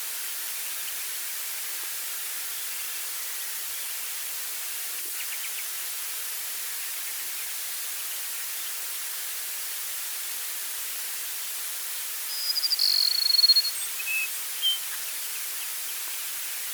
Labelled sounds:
Cassin's Sparrow (Peucaea cassinii)
- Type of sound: song